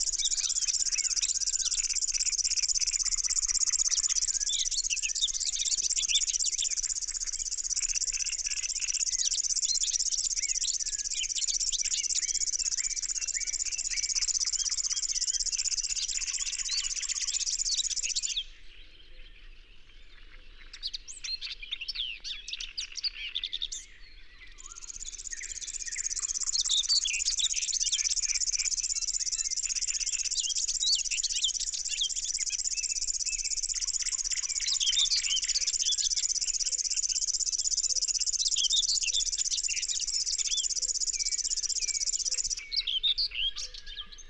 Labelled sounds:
River Warbler (Locustella fluviatilis)
- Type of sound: song